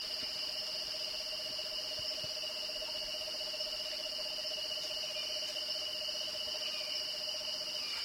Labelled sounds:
Middle American Screech Owl (Megascops guatemalae)
- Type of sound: song
- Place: Estación Biológica UCA., Nicaragua
- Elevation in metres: 1200
- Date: 2016-10-05 17:00